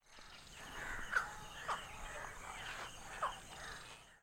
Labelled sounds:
Indian Pond Heron (Ardeola grayii)
- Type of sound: call
- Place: Wirawila, Hambantota, Southern Province, Sri Lanka
- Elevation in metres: 30
- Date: 2018-12-17 06:00
- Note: Several low 'kok' calls from bird flying along shoreline of lake at dawn